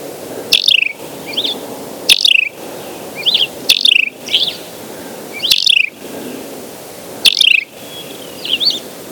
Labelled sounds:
African Rock Pipit (Anthus crenatus)
- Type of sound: call
- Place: Grootfontein quarry, Middelburg, Eastern Cape, South Africa
- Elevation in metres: 1300
- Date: 2017-01-26 09:00
- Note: male giving song phrases (not on clip) and (new described) call notes. See Biological Observations 8: 10:1-3 (2017)